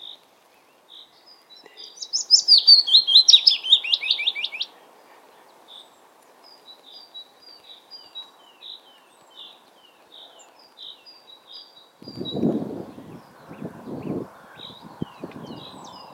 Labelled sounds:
Willow Warbler (Phylloscopus trochilus)
- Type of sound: song